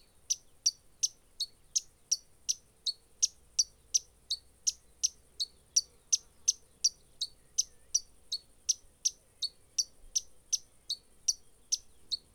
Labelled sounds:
White-vented Violetear (Colibri serrirostris)
- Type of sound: song